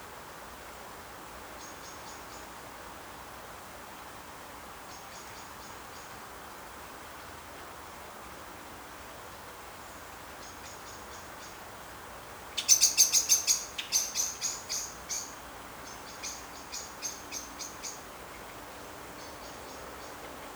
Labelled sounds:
Common Blackbird (Turdus merula)
- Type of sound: call